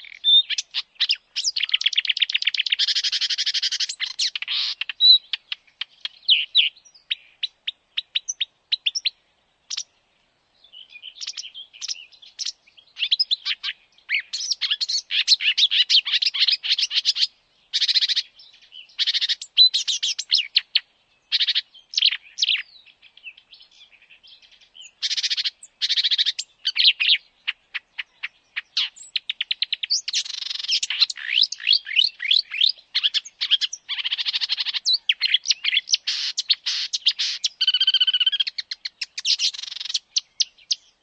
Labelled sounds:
Marsh Warbler (Acrocephalus palustris)